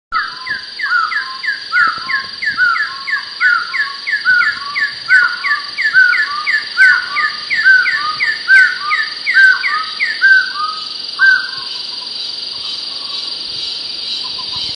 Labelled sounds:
Hainan Partridge (Arborophila ardens)
- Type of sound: song
- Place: Jianfengling Nature Reserve, Hainan Island, China
- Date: 2013-06-06